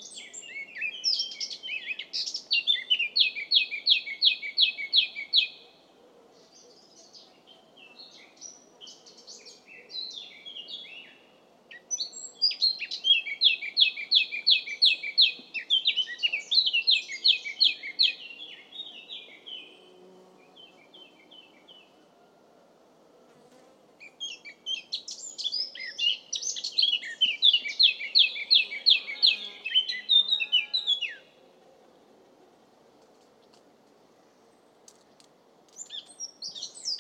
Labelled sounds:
Eurasian Blackcap (Sylvia atricapilla)
- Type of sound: song